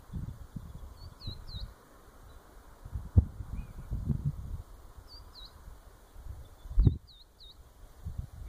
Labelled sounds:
Verdin (Auriparus flaviceps)
- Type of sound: song
- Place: Hereford, Cochise County, Arizona, United States
- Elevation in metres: 1400
- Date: 2016-02-21 11:30